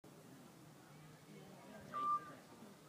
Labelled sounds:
Eurasian Scops Owl (Otus scops)
- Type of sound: song
- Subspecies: scops
- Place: Poseidon resort - Korinthia, Peloponnese, Peloponnisos Dytiki Ellada ke Ionio, Greece
- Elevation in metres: 40
- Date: 2017-03-22 21:30
- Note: 3/4 scops owl were singing in the mediterranean maquis around Poseidon resort. This bird was at 10 metres from me, perched on a pine tree